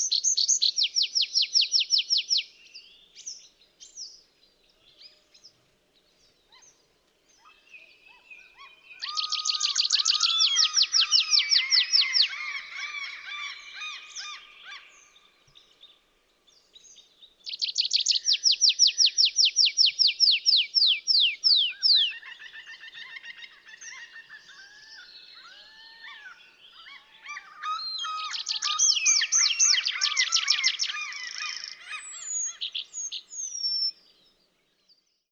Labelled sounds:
Tree Pipit (Anthus trivialis)
- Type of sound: song